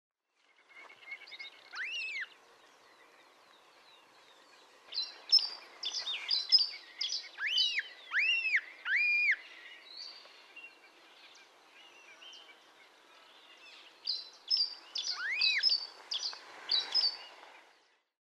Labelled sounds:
Great Shrike-Tyrant (Agriornis lividus)
- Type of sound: call
- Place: Laguna Sofia, Puerto Natales, XII Región, Chile
- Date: 2018-12-13 08:30
- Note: whee' call after playback